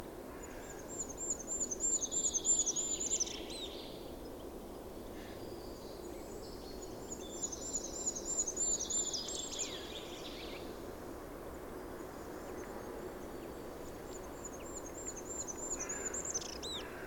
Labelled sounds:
Goldcrest (Regulus regulus)
- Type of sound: song
- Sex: male
- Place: Arrondissement d’Ath (near Beloeil), Hainaut, Wallonia, Belgium
- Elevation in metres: 70
- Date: 2021-03-10 10:00
- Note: Telinga PRO 5 + Mixpre 3, +10dB